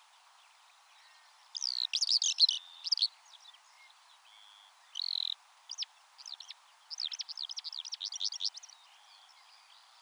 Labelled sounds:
Eurasian Skylark (Alauda arvensis)
- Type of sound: song
- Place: Réserve du GONm (near Saint-Sylvain), Calvados, Normandy, France
- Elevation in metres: 60
- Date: 2024-04-12 10:32